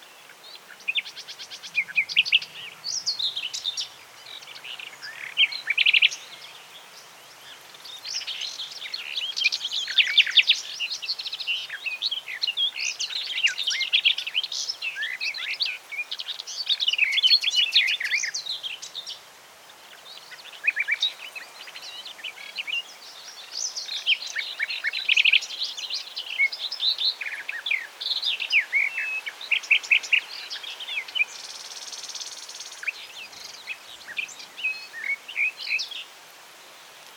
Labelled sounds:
Garden Warbler (Sylvia borin)
- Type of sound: song